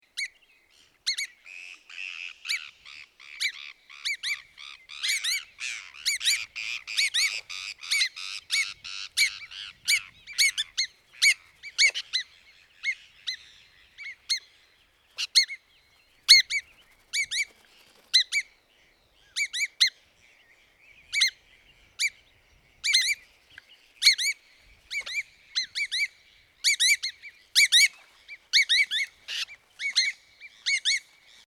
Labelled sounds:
Hudsonian Godwit (Limosa haemastica)
- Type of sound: call
- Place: Beluga, Kenai Peninsula Borough, Alaska, United States
- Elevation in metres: 40
- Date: 2014-06-08 08:06
- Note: Tow-it calls from a pair of godwits